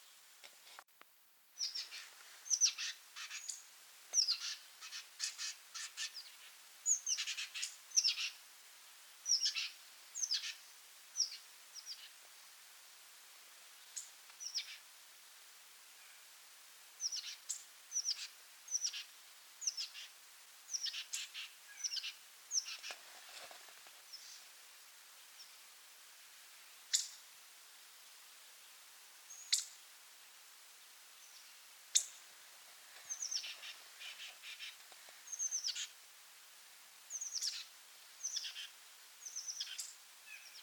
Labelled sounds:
Oak Titmouse (Baeolophus inornatus)
- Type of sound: call